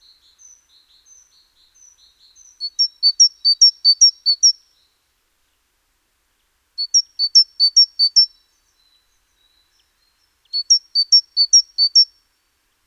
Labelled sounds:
Great Tit (Parus major)
- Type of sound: song